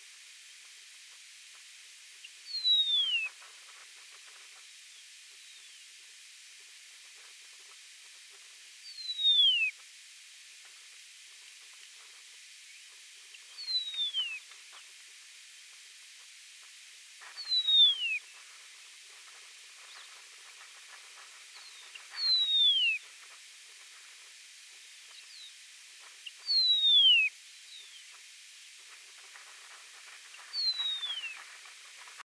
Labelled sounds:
Eastern Long-billed Lark (Certhilauda semitorquata)
- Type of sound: song